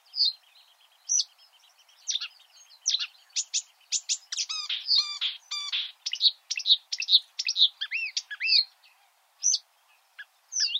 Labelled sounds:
Marsh Warbler (Acrocephalus palustris)
- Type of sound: song